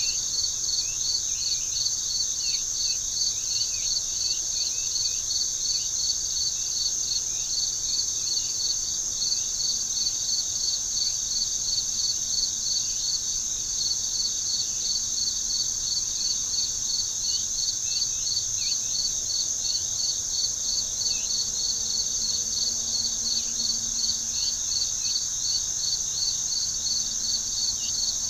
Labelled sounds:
Veery (Catharus fuscescens)
- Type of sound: nocturnal flight call